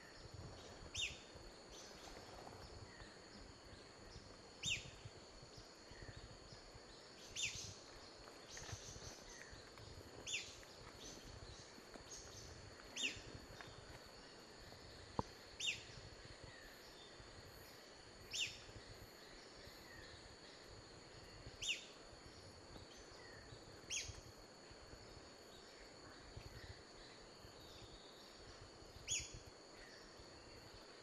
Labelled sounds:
Yellow-throated Spadebill (Platyrinchus flavigularis)
- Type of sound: call
- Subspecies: flavigularis
- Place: Wildsumaco, 5km NW Guagua Sumaco, Napo, Ecuador
- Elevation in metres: 1400
- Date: 2014-12-06 09:00
- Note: Good weather no wind the bird react quickly after play back. No reaction the day before with the rain